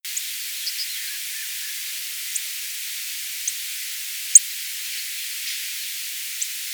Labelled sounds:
Little Bunting (Emberiza pusilla)
- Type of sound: call
- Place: Baikal Ringing Station, Tankhoy, Irkutsk, Russian Federation
- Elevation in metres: 440
- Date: 2018-05-15 08:34